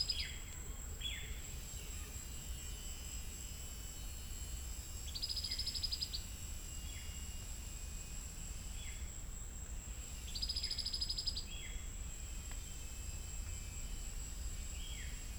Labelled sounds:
Blue-crowned Manakin (Lepidothrix coronata)
- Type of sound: song